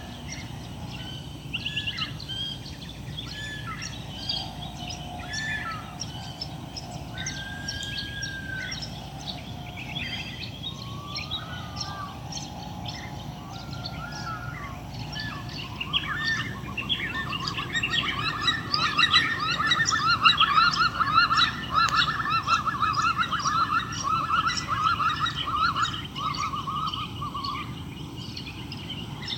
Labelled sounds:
Bush Stone-curlew (Burhinus grallarius)
- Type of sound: call